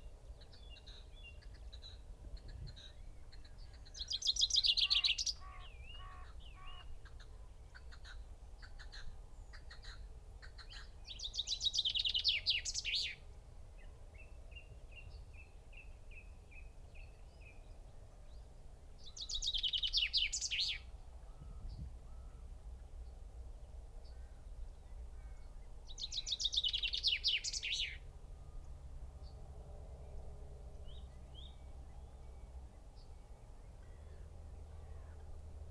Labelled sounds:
Common Chaffinch (Fringilla coelebs)
- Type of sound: song